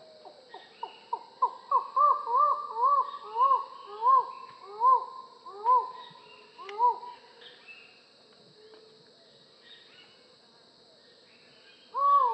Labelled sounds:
Collared Forest Falcon (Micrastur semitorquatus)
- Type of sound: call